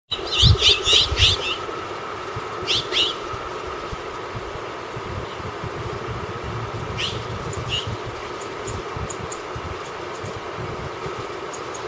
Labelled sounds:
Mexican Jay (Aphelocoma wollweberi)
- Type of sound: call
- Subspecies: arizonae
- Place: Sevenmile Rim, White Mountain Apache Reservation, Navajo County, Arizona, United States
- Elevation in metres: 1700
- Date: 2015-11-01 11:30
- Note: Flock of six seen, four of which flew in closer vocalizing and were recorded. Amplification used in Audacity. Same birds as XC288620